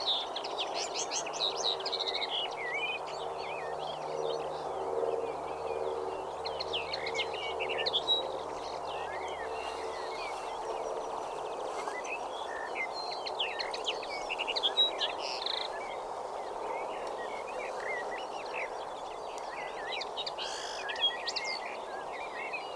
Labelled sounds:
Common Linnet (Linaria cannabina)
- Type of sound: song